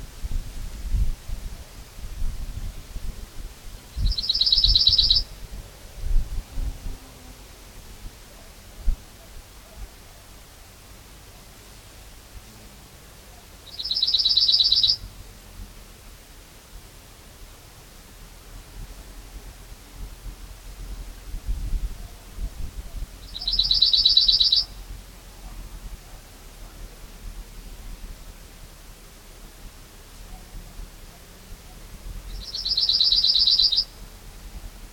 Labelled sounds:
Cirl Bunting (Emberiza cirlus)
- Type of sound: song